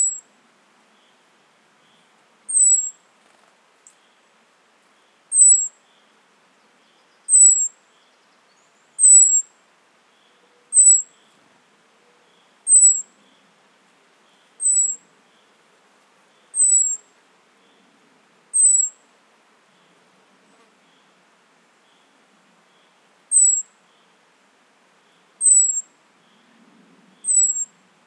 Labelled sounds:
European Robin (Erithacus rubecula)
- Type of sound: alarm call